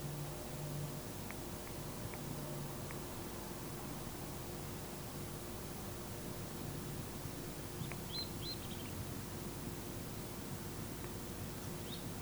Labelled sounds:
Line-cheeked Spinetail (Cranioleuca antisiensis)
- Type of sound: song
- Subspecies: capitalis
- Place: Pasco: near Pariamarca, Peru
- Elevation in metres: 3800
- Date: 1987-02-07
- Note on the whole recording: Ref. tape 1A 141-159